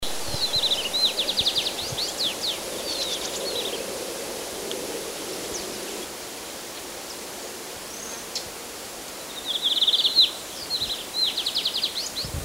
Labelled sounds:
Lined Seedeater (Sporophila lineola)
- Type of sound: song
- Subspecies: lineola
- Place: Aguas Calientas, Jujuy, Argentina
- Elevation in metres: 1900
- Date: 2009-03-14